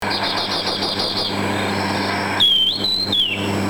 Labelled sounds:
Nepal Fulvetta (Alcippe nipalensis)
- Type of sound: call, song
- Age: adult
- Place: Nawngmun (near Gawai), Putao, Kachin, Myanmar
- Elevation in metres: 1100
- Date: 2009-03-20 07:00